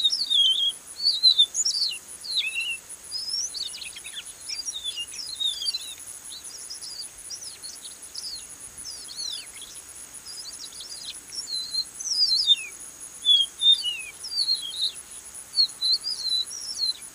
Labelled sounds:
Eastern Meadowlark (Sturnella magna)
- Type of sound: song